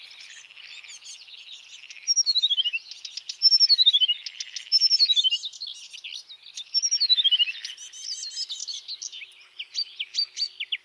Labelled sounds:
Blyth's Reed Warbler (Acrocephalus dumetorum)
- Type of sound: imitation, song, mimicry/imitation
- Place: Millingerwaard, Kijkhut, Kekerdom, Ubbergen, Gelderland, Netherlands
- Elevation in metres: 10
- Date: 2020-06-12 07:21